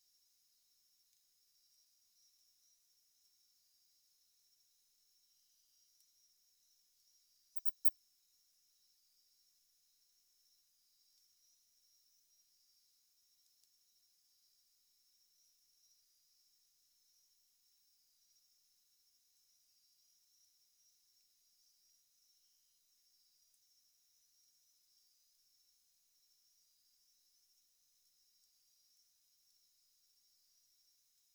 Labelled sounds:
Honduran White Bat (Ectophylla alba)
- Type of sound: social call